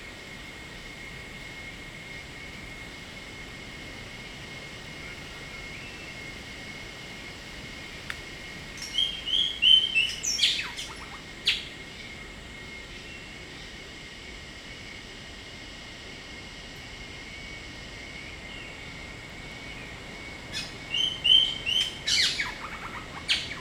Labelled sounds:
Tooth-billed Bowerbird (Scenopoeetes dentirostris)